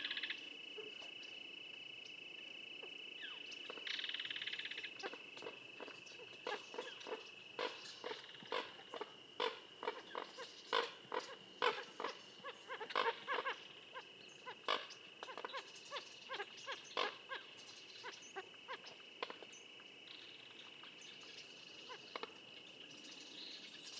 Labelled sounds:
Pied-billed Grebe (Podilymbus podiceps)